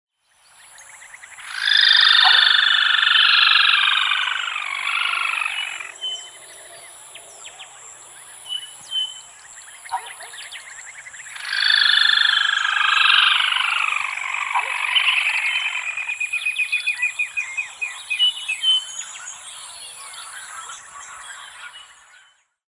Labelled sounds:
Rusty-flanked Crake (Laterallus levraudi)
- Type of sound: song
- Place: Sanare-Yaracal plains, Falcon, Venezuela
- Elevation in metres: 0
- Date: 1996-06-24 06:00
- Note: ID certainty 100%. (Archiv. tape 20 side B track 6 seq. B)